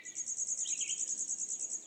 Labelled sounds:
Golden-winged Warbler (Vermivora chrysoptera)
- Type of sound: song
- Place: Quabbin park, Quabbin Reservoir, Ware, Massachusetts, United States
- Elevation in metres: 220
- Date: 2017-06-01 06:30